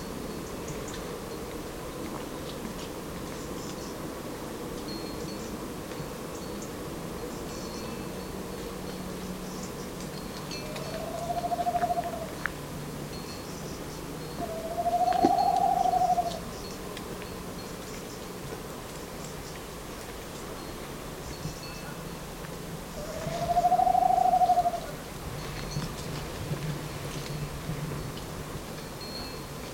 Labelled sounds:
Tawny Owl (Strix aluco)
- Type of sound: song